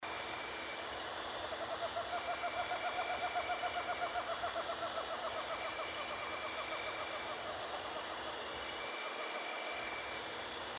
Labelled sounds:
Tropical Screech Owl (Megascops choliba)
- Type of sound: call
- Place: Parque Estadual Chandless, Santa Rosa do Purus, Acre, Brazil
- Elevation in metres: 265
- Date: 2008-08-04 19:54
- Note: DCB 626-3f